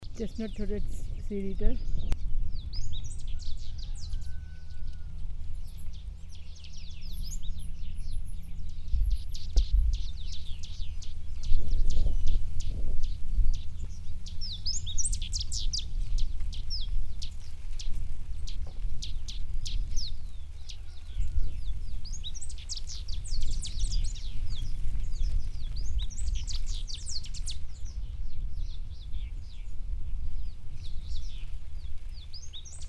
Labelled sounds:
Chestnut-throated Seedeater (Sporophila telasco)
- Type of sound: song
- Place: Cañete, Lima Region, Peru
- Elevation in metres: 10
- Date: 2011-01-11 14:00